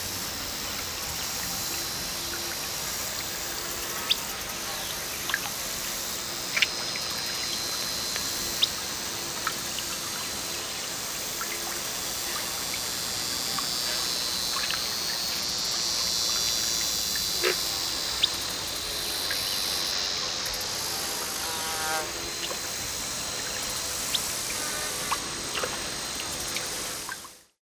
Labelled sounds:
Willow Flycatcher (Empidonax traillii)